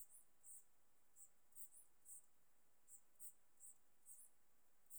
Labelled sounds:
Schmidt's Marbled Bush-cricket (Eupholidoptera schmidti)
- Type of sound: calling song
- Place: Vlorë, Dukat (village), Albania
- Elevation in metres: 370
- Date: 2023-07-28 01:41